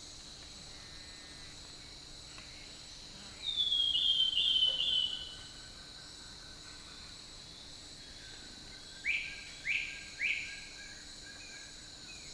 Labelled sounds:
Lawrence's Thrush (Turdus lawrencii)